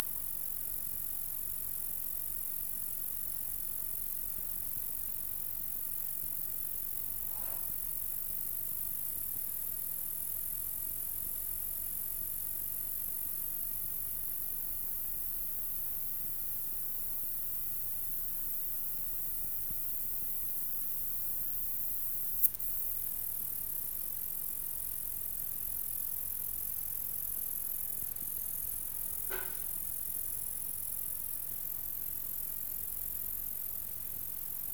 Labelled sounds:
Large Saw-tailed Bush-cricket (Polysarcus denticauda)
- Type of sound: calling song, female song
- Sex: female, male
- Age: adult
- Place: Dalmatien, Berge bei Rijeka, Croatia
- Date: 1986-06-15
- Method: studio recording